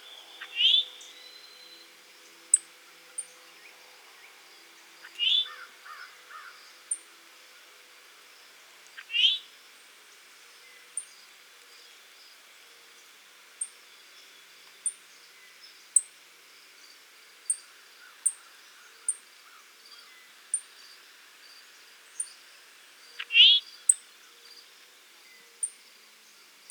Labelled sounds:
Eastern Towhee (Pipilo erythrophthalmus)
- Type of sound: call